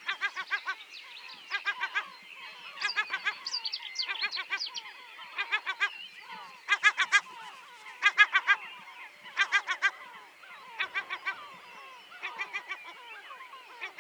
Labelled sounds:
Yellow-legged Gull (Larus michahellis)